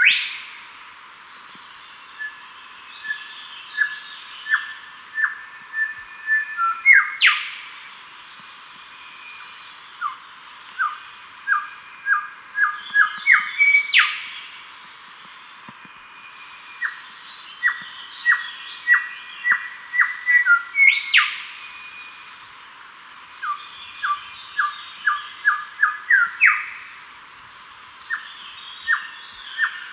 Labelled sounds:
Black-chinned Whistler (Pachycephala mentalis)
- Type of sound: song